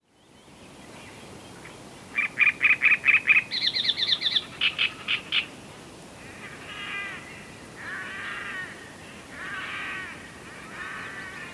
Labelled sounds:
Great Reed Warbler (Acrocephalus arundinaceus)
- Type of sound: song
- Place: Uppsala, Uppsala, Uppsala län, Sweden
- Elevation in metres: 0
- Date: 2022-06-10 20:00
- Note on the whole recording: Recorded with Zoom F2 and SGH-6. 6 dB highpass filter at 500Hz. Bird siging in reed bed right next to walking path but ignoring people strolling or biking